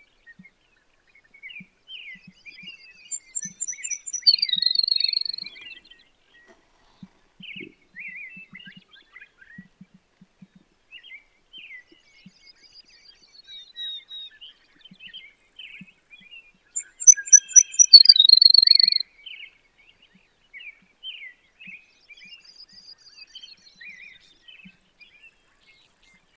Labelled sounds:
Baird's Sparrow (Centronyx bairdii)
- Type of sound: song